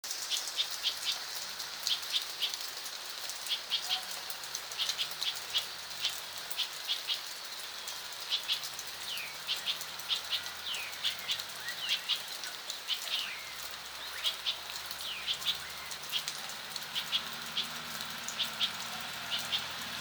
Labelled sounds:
House Wren (Troglodytes aedon)
- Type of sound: call
- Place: Finca Cashapa, Rio Amarillo, Sta. Rita de Copán, Honduras
- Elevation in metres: 700
- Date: 2014-10-17 06:00
- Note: Bird was calling while standing on top of a fence post. It was drizzling